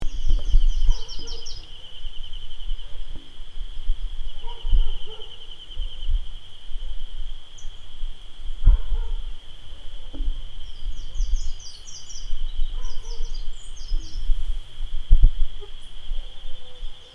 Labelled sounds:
Slate-throated Whitestart (Myioborus miniatus)
- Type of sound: song
- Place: Andes, Heliconia, Antioquia, Colombia
- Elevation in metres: 1900
- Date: 2017-07-02 07:00
- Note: Same pair as XC494291, but three minutes later